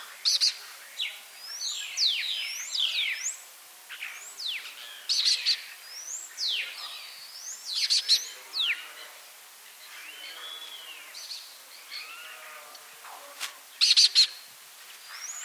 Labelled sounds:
Lesser Kestrel (Falco naumanni)
- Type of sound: call, flight call
- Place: La Janda (near Barbate), Cádiz, Andalucía, Spain
- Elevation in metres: 130
- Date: 2016-09-17 07:30